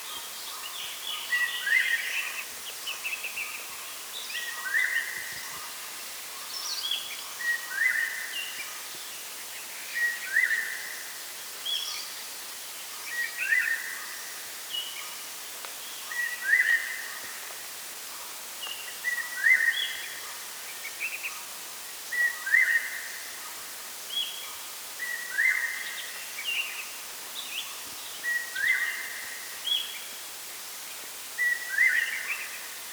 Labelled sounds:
Large Hawk-Cuckoo (Hierococcyx sparverioides)
- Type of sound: song